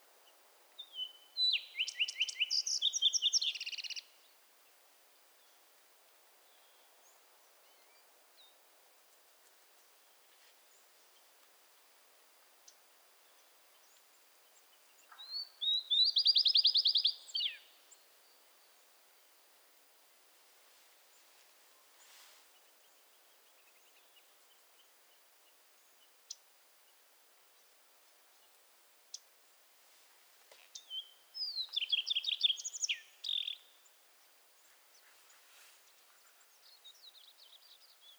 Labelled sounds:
Thick-billed Fox Sparrow (Passerella megarhyncha)
- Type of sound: song